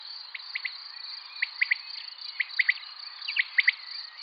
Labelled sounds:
Common Quail (Coturnix coturnix)
- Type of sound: song
- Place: Arrondissement de Limoux (near Quillan), Aude, Occitanie, France
- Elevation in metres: 550
- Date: 2021-06-04 13:29